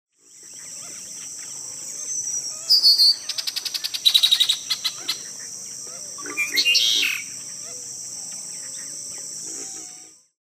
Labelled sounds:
Red-winged Blackbird (Agelaius phoeniceus)
- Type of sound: flight call, song
- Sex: male
- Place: Viera Wetlands, Florida, United States
- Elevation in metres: 10
- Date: 2017-07-04 06:43
- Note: lone male called in flight and then sang after landing